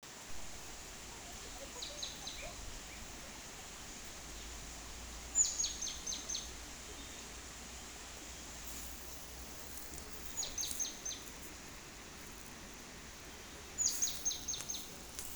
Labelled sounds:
Mountain Bulbul (Ixos mcclellandii)
- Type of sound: call
- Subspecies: holtii
- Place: Fuzhou National Forest Park (near Fuzhou), Fujian, China
- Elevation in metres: 80
- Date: 2023-01-19 09:24